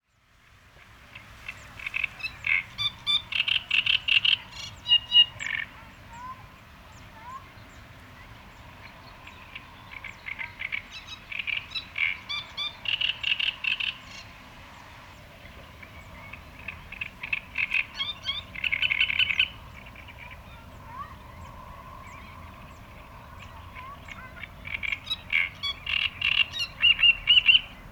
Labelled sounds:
Great Reed Warbler (Acrocephalus arundinaceus)
- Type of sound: song
- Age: adult
- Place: Punt d'observació dels Estanys del Matà (near Sant Pere Pescador), Girona, Catalunya, Spain
- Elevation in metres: 0
- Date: 2021-06-05 19:00
- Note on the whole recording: Grabado en una zona de carrizos del Parc Natural dels Aiguamolls de l'Empordà. Cantando en la parte superior de las cañas y mostrándose sin ningún miedo. No muy lejos habían un par de ejemplares cantando y respondiendo a sus cantos. Grabado con una Olympus Ls p4 sin parábola ni micrófono externo